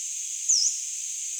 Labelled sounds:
Yellow-browed Warbler (Phylloscopus inornatus)
- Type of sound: call
- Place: Chidiya Tapu, half way along road, South Andaman, India
- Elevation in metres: 110
- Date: 2022-03-13 12:06